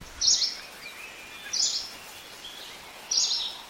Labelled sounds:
Green Warbler (Phylloscopus nitidus)
- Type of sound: call
- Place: Kandy, Sri Lanka
- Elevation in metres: 600
- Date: 2014-12-11 07:00